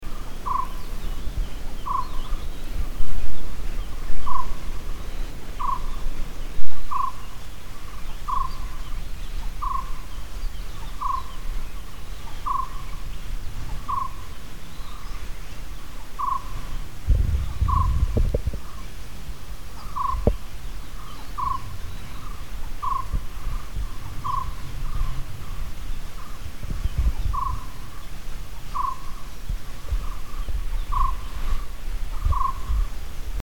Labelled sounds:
White-cheeked Barbet (Psilopogon viridis)
- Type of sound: song
- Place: Munnar, Kerala, India
- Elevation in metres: 1500
- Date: 2010-01-15